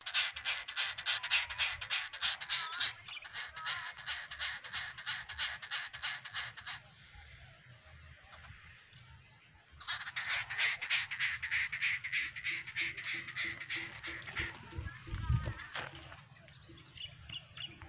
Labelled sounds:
Arrow-marked Babbler (Turdoides jardineii)
- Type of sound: call
- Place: Kuku, Loitokitok, near kuku mix secondary school, Kenya
- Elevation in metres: 1500
- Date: 2020-08-13 17:21